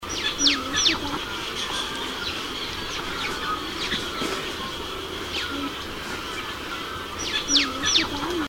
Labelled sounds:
Mountain Bulbul (Ixos mcclellandii)
- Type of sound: call
- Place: pm India sattal uttrakhand
- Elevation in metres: 1300
- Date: 2012-05-12 2:00